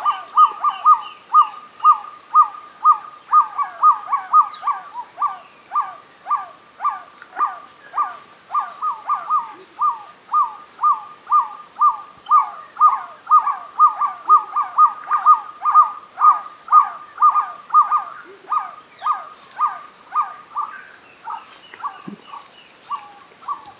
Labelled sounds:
Black-tailed Trogon (Trogon melanurus)
- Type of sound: song